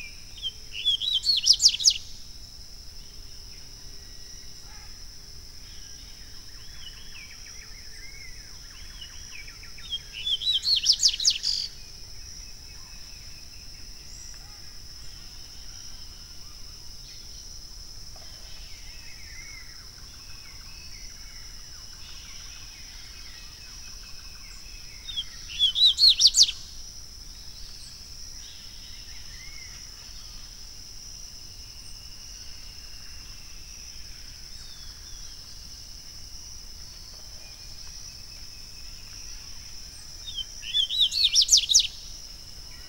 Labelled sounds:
Yellow-bellied Seedeater (Sporophila nigricollis)
- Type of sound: song